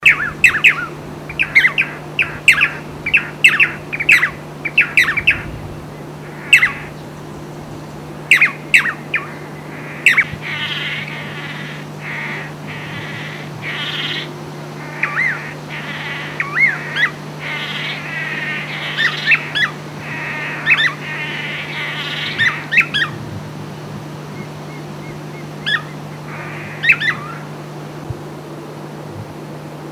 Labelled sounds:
Blue Manakin (Chiroxiphia caudata)
- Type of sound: call, song
- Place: Paranapiacaba, Santo André, São Paulo State, Brazil
- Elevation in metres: 850
- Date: 2007-08-10 09:00